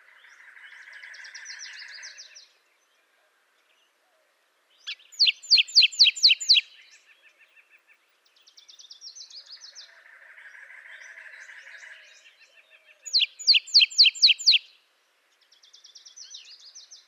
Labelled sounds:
Canyon Towhee (Melozone fusca)
- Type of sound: song